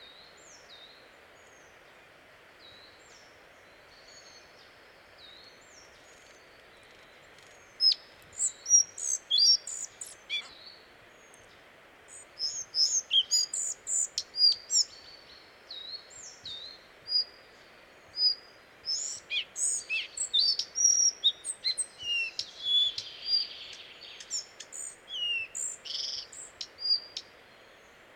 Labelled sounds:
Collared Flycatcher (Ficedula albicollis)